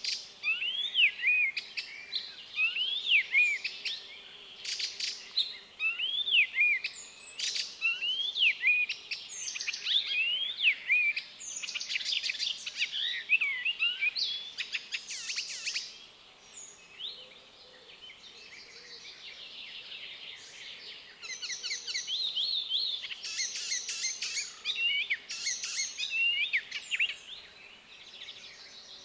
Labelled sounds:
Icterine Warbler (Hippolais icterina)
- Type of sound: song